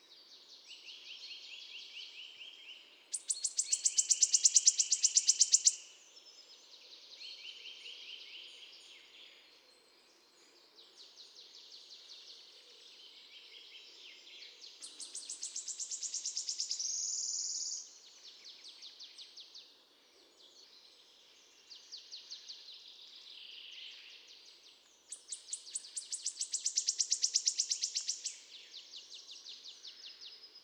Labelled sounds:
Wood Warbler (Phylloscopus sibilatrix)